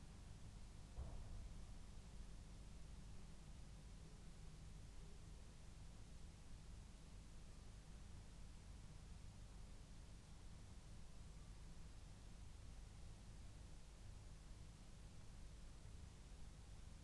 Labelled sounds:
Tawny Owl (Strix aluco)
- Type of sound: call